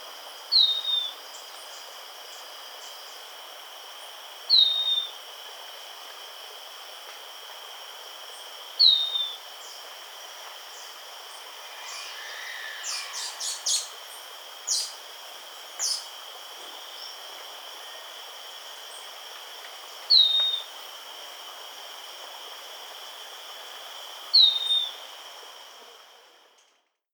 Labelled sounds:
Golden-faced Tyrannulet (Zimmerius chrysops)
- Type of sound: call